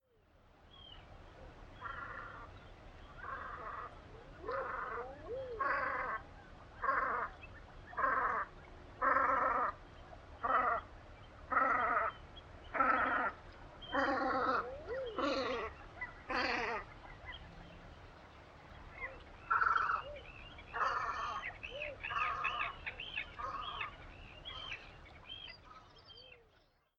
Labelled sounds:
Velvet Scoter (Melanitta fusca)
- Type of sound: flight call
- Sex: female
- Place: Lövöudden Södra, Umeå Municipality, Västerbottens län, Sweden
- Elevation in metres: 0
- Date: 2019-05-19 07:00